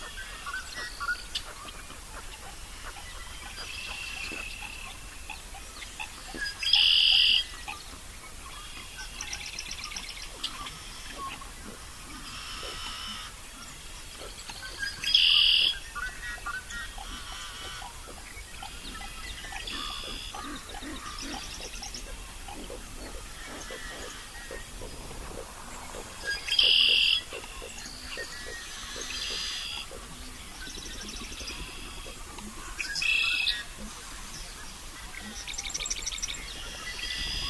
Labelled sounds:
American Coot (Fulica americana)
- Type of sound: call